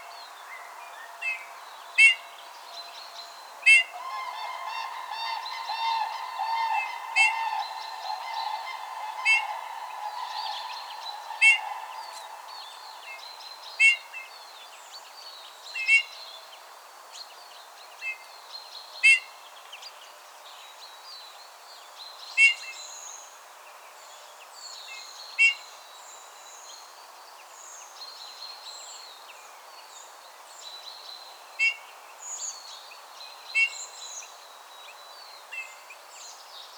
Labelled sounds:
Eurasian Bullfinch (Pyrrhula pyrrhula)
- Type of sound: call